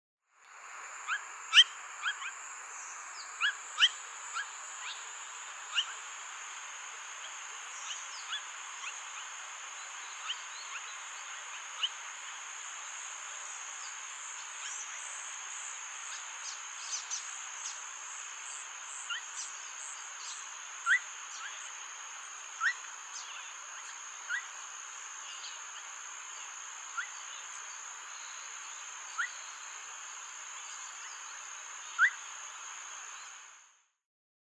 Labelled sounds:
Crested Oropendola (Psarocolius decumanus)
- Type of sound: call
- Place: Finca Paraiso del Cocora, Ibagué, Tolima, Colombia
- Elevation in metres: 1300
- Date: 2017-06-15 15:57
- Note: 8 individuos, varios de ellos cantando Grabación hecha en el marco del Proyecto "Estudio técnico y participativo de la biodiversidad aviar del municipio de Ibagué – Tolima, como estrategia para la consolidación del ecoturismo de aves, la conservación de sus hábitats y el desarrollo de procesos de educación ambiental" Universidad de Ibagué - Rednatur - Colciencias